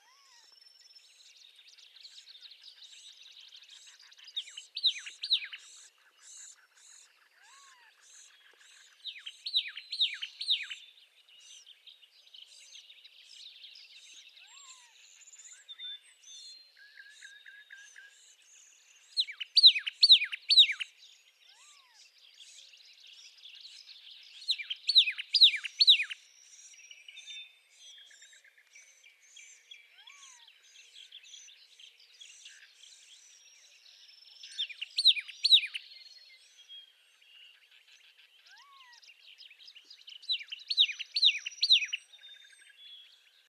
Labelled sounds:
Pyrrhuloxia (Cardinalis sinuatus)
- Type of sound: song